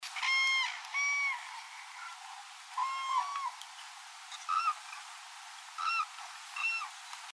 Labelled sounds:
Common Crane (Grus grus)
- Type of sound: call
- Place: Chong Ming Dong Tan NR, China
- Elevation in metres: 0
- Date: 2015-11-11 08:00